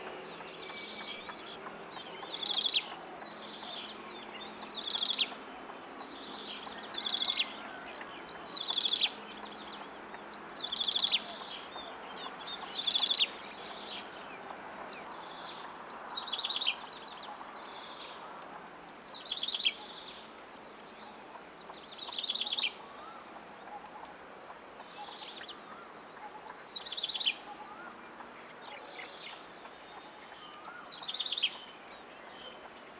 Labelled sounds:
Yellow-bellied Prinia (Prinia flaviventris)
- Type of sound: song
- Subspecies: delacouri
- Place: Chiang Dao paddies, Thailand
- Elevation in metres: 380
- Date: 2016-02-27 12:52